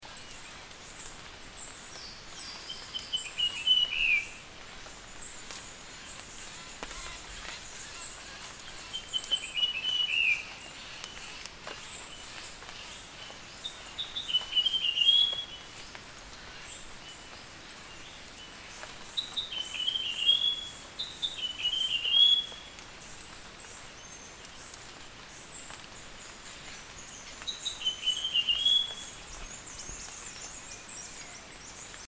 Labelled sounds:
Russet-crowned Warbler (Myiothlypis coronata)
- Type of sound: song
- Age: adult
- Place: Mindo, Pichincha, Ecuador
- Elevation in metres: 2050
- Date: 2020-02-25 09:00